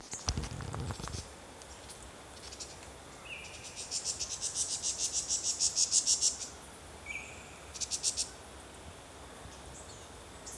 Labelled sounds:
Tasmanian Scrubwren (Sericornis humilis)
- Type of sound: alarm call, call
- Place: Latrobe, Latrobe Council, Tasmania, Australia
- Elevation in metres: 20
- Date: 2017-04-10 17:00